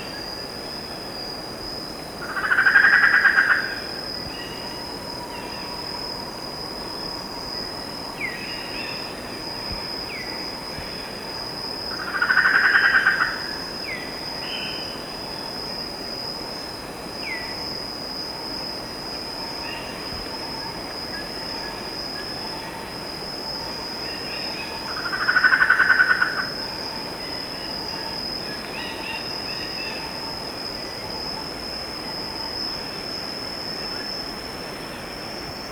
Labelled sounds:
Germain's Peacock-Pheasant (Polyplectron germaini)
- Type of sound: call